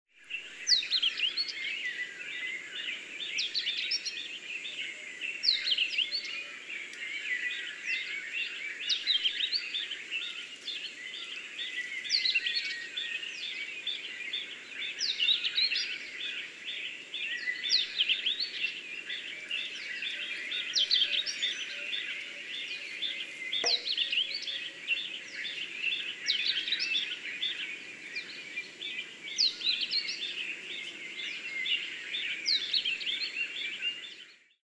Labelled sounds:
Ashy Flycatcher (Muscicapa caerulescens)
- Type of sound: song
- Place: Mbulo forest, North-western province, Zambia
- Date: 2019-09-27 05:45